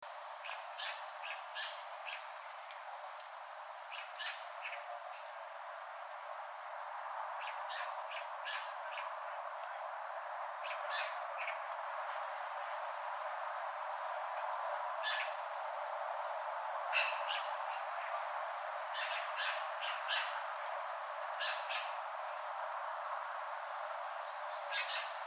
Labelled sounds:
Eurasian Magpie (Pica pica)
- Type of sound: call
- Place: Withdean Park, Brighton [UK], United Kingdom
- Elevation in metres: 80
- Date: 2010-08-14 08:00